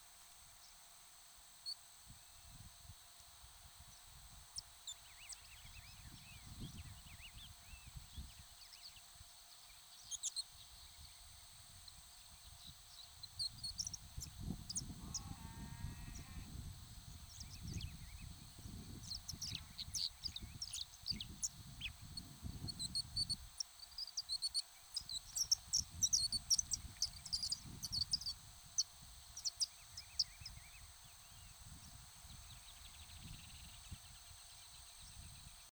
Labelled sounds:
White-rumped Sandpiper (Calidris fuscicollis)
- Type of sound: alarm call